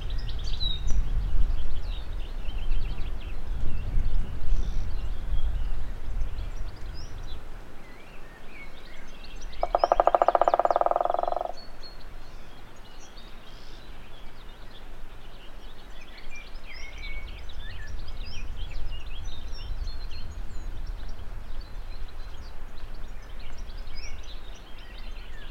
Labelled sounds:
White-backed Woodpecker (Dendrocopos leucotos)
- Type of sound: drumming